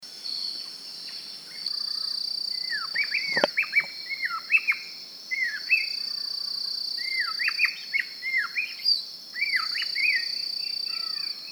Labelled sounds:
Moustached Wren (Pheugopedius genibarbis)
- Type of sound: song
- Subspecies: genibarbis
- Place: Santa Cruz Cabrália, Bahia, Brazil
- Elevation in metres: 130
- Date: 2013-05-11 06:30
- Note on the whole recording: FNJV 30097 - Casa da Floresta